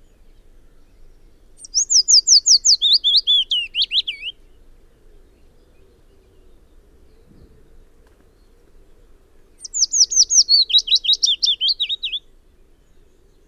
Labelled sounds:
Willow Warbler (Phylloscopus trochilus)
- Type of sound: song